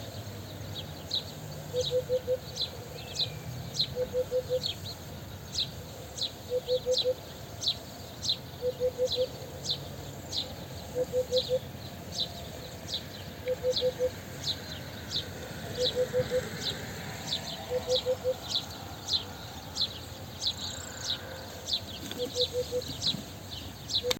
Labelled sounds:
Eurasian Hoopoe (Upupa epops)
- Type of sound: song